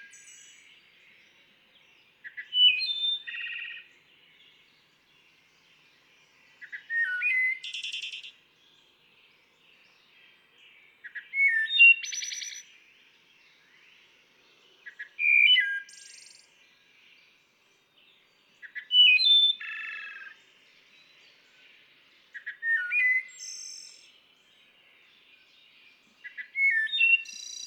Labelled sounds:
Wood Thrush (Hylocichla mustelina)
- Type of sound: dawn song